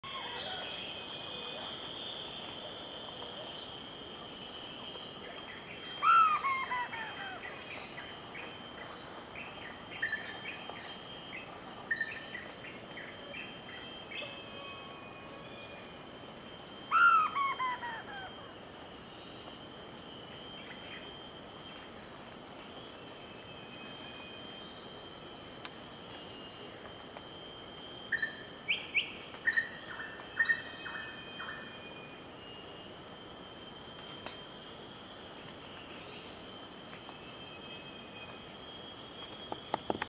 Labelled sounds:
Blyth's Frogmouth (Batrachostomus affinis)
- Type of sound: call
- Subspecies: affinis
- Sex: female
- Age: adult
- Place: Bukit Rengit, Pahang, Malaysia
- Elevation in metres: 60
- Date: 2018-05-13 09:00